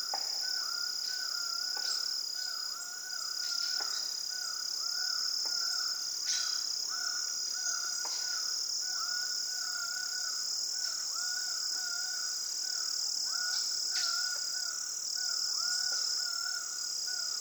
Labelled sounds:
Laughing Falcon (Herpetotheres cachinnans)
- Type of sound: call